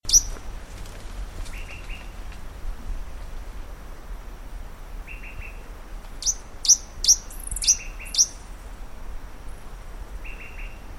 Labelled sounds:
Brown Violetear (Colibri delphinae)
- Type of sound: song?
- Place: Buenaventura Reserve, El Oro, Ecuador
- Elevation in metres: 500
- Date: 2012-08-06 08:20